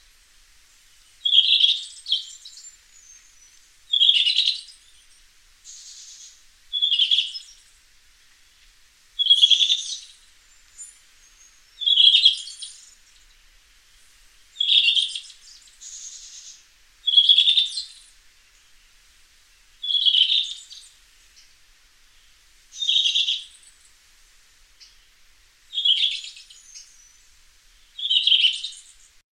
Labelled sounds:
Glossy-black Thrush (Turdus serranus)
- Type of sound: song